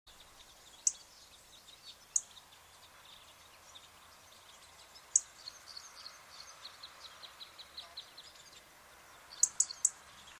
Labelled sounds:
European Robin (Erithacus rubecula)
- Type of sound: call
- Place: refugio de la serpiente, estepa, Sevilla, Andalucía, Spain
- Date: 2015-12-21